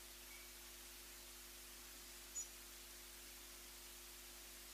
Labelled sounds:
Spotted Flycatcher (Muscicapa striata)
- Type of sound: nocturnal flight call
- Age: adult
- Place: Pléhédel, Côtes-d'Armor, Bretagne, France
- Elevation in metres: 90
- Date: 2023-05-24 02:30